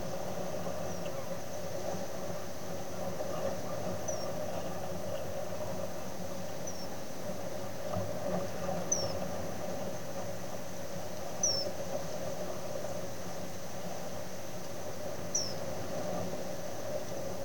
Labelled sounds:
Common Kingfisher (Alcedo atthis)
- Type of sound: nocturnal flight call
- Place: Ribes Roges, VNG, Catalunya, Spain
- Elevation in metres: 0
- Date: 2022-11-11 05:58